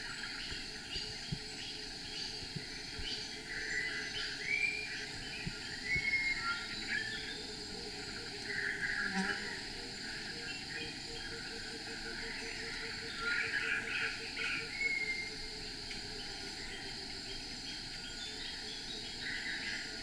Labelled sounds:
Tanzanian Illadopsis (Illadopsis distans)
- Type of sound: song